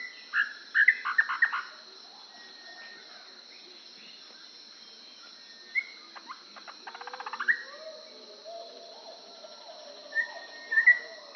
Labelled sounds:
Western Nicator (Nicator chloris)
- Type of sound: song
- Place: Ngogo Research Camp, Kibale National Park, Kabarole, Western Region, Uganda
- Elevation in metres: 1400
- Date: 2013-03-03 06:15
- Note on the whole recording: There's some distorted insect noise in places from filtering